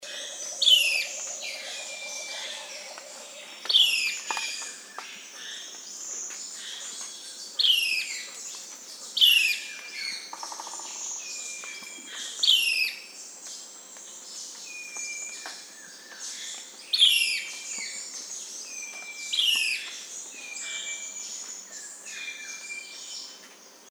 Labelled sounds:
Spotted Woodcreeper (Xiphorhynchus erythropygius)
- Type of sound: call
- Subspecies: aequatorialis
- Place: Reserva Mangaloma, Pichincha, Ecuador
- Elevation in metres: 900
- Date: 2010-06-05 09:19